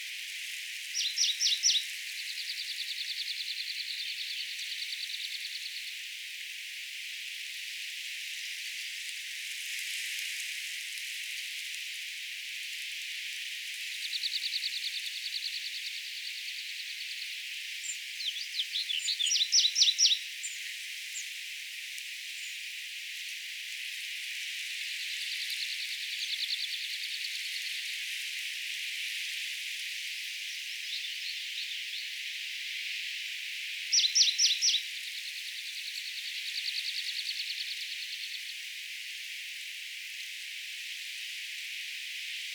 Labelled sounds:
Dusky Warbler (Phylloscopus fuscatus)
- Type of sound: song
- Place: Baikal Ringing Station, Tankhoy, Irkutsk, Russian Federation
- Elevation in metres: 440
- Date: 2018-06-06 06:31